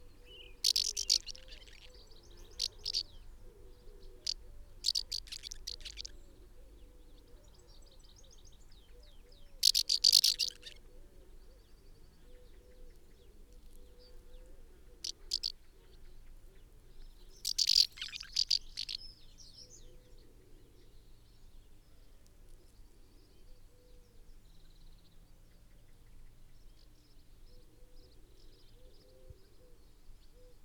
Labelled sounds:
Common House Martin (Delichon urbicum)
- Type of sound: call
- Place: Ryedale District (near Helperthorpe), North Yorkshire, England, United Kingdom
- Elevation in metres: 80
- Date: 2013-07-14 08:02
- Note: House martin calls ... not filtered ... parabolic ... recorded close to nest